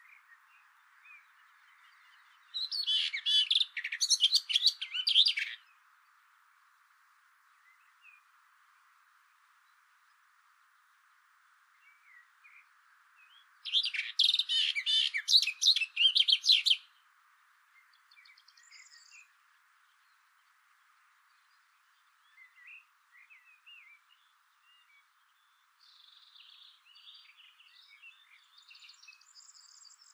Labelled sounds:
Barred Warbler (Curruca nisoria)
- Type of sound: song
- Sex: male
- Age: adult
- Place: Dahme-Spreewald (near Bestensee), Brandenburg, Germany
- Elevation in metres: 40
- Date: 2023-05-15 06:28